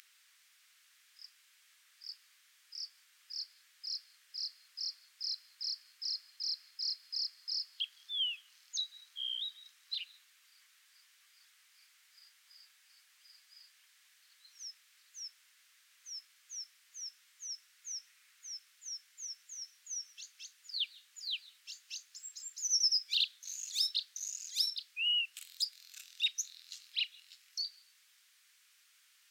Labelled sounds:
Bluethroat (Luscinia svecica)
- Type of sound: song
- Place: Gießen (near Hungen), Gießen, Hessen, Germany
- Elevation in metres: 130
- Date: 2019-04-07 02:30
- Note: das ist ein Teil einer übernacht Aufnahme. Der Vogel sang die komplette Nacht durch. high pass filter used